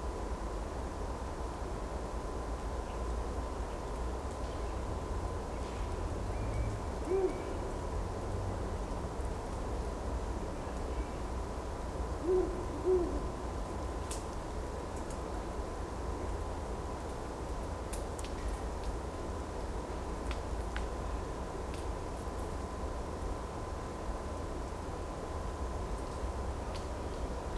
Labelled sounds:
Ural Owl (Strix uralensis)